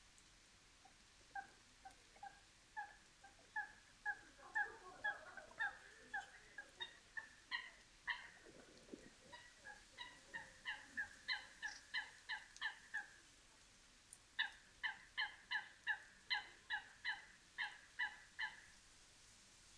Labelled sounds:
Eurasian Coot (Fulica atra)
- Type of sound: call